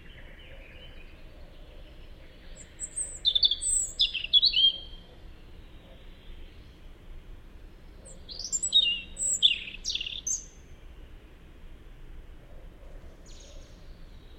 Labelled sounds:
European Robin (Erithacus rubecula)
- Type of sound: song